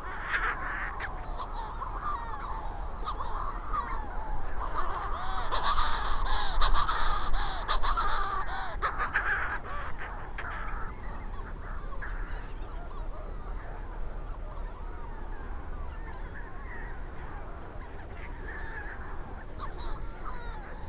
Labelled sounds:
Manx Shearwater (Puffinus puffinus)